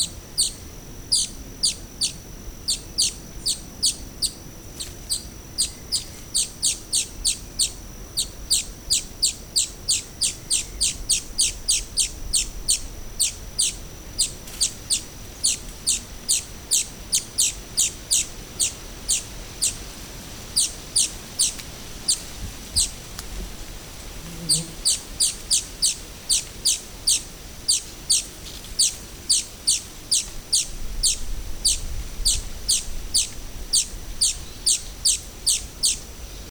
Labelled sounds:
Dusky-tailed Antbird (Drymophila malura)
- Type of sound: call